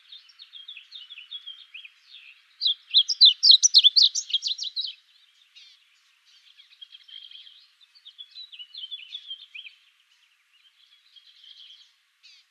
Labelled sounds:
Varied Bunting (Passerina versicolor)
- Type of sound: song